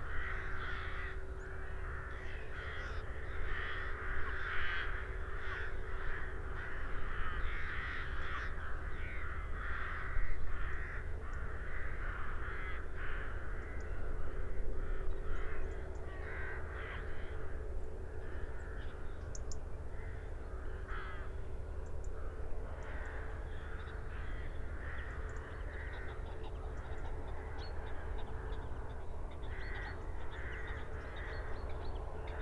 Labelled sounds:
Rook (Corvus frugilegus)